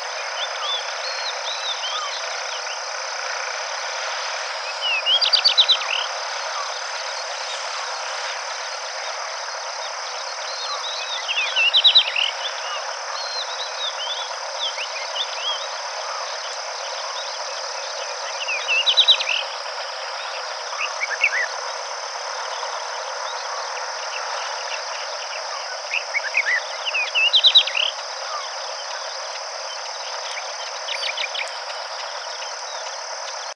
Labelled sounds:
Jerdon's Bush Chat (Saxicola jerdoni)
- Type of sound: song